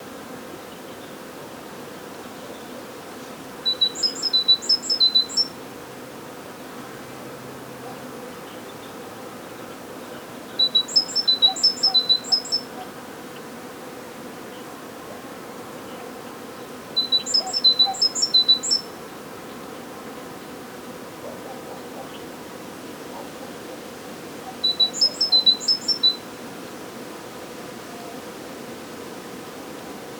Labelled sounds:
Great Tit (Parus major)
- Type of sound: song
- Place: Corte António Martins, Vila Real de Santo António, Faro, Portugal
- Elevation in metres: 140
- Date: 2021-01-21 09:30